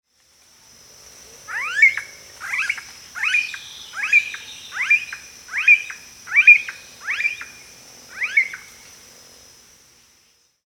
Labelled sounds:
Smooth-billed Ani (Crotophaga ani)
- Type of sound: flight call
- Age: adult
- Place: Queimados, Rio de Janeiro, Brazil
- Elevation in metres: 60
- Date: 2020-08-18 07:28